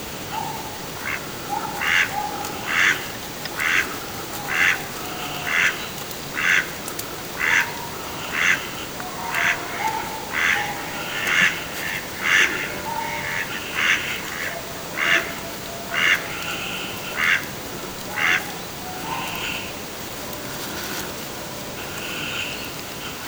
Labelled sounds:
Mallard (Anas platyrhynchos)
- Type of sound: call
- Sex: male
- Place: Navailles-Angos, Pyrénées-Atlantiques, Aquitaine, France
- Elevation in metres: 220
- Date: 2012-03-05 09:30